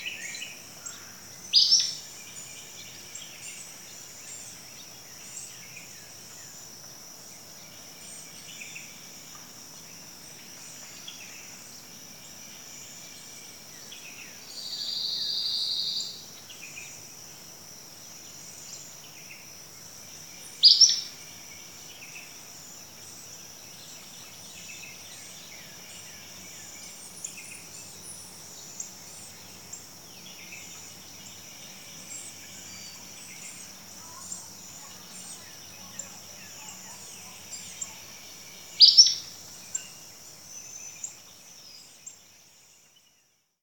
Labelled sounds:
Acadian Flycatcher (Empidonax virescens)
- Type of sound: call